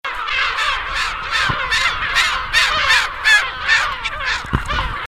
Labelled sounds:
Dolphin Gull (Leucophaeus scoresbii)
- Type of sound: call
- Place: Punta Gusano, Puerto Williams, Chile
- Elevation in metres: 0
- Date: 2010-01-16